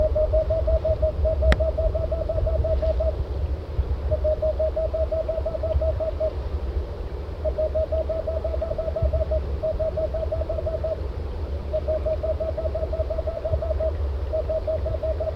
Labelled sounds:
Boreal Owl (Aegolius funereus)
- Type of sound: song
- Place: Straumsbukta, Norway
- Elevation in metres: 20
- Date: 2010-01-23 16:30
- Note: Agitated